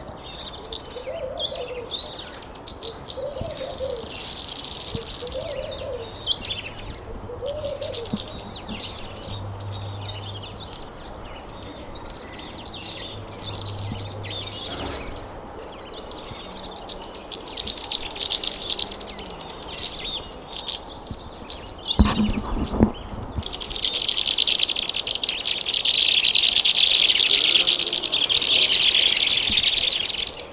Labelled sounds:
White-backed Mousebird (Colius colius)
- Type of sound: call
- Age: juvenile
- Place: Fleurdal, Bloemfontein, Free State, South Africa
- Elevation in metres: 1400
- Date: 2020-08-01 09:30